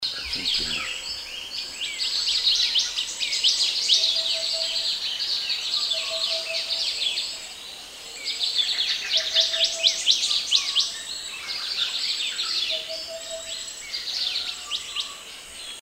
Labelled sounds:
White-chinned Prinia (Schistolais leucopogon)
- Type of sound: song
- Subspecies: leucopogon
- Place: Mankon Sacred Forest, Mankon, Cameroon
- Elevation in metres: 1300
- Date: 2012-04-03